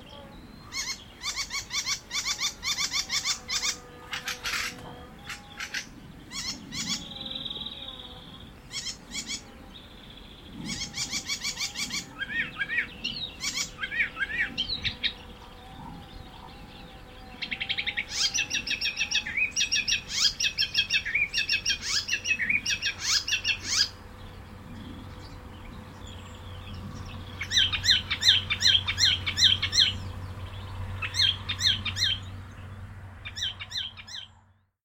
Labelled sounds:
Icterine Warbler (Hippolais icterina)
- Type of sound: song